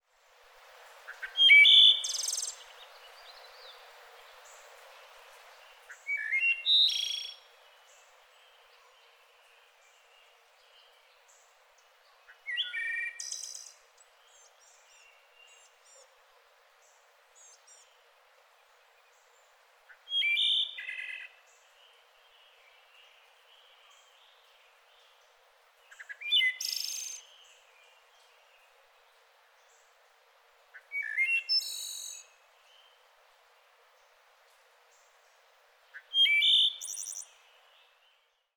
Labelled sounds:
Wood Thrush (Hylocichla mustelina)
- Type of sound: song
- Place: Sewanee, Franklin County, Tennessee, United States
- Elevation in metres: 580
- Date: 2007-05-06 07:50